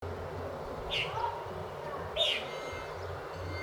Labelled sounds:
Grey-breasted Martin (Progne chalybea)
- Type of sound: call
- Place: Monte Alegre, Telêmaco Borba, Paraná, Brazil
- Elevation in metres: 850
- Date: 2017-12-07 15:30